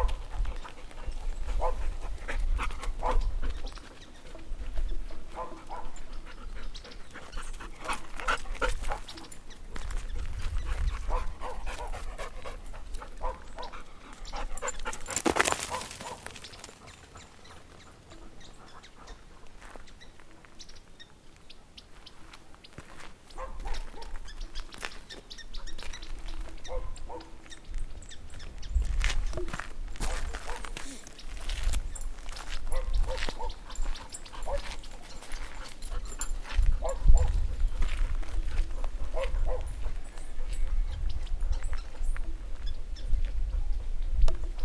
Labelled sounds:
White-throated Tyrannulet (Mecocerculus leucophrys)
- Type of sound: call